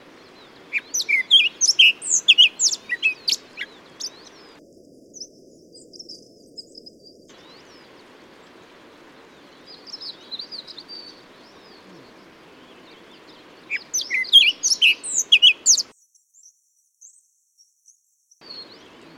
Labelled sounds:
Himalayan Thrush (Zoothera salimalii)
- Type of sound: song
- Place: Dulongjiang pass, Yunnan, China
- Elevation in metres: 3350
- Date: 2014-06-11 13:40